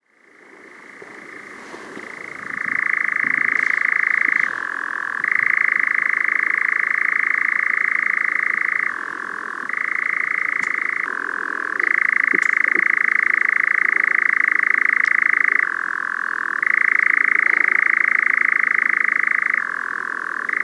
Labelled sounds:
European Nightjar (Caprimulgus europaeus)
- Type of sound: song
- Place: Lojsta hed, Gotland, Gotlands län, Sweden
- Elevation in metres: 70
- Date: 2021-05-22 22:32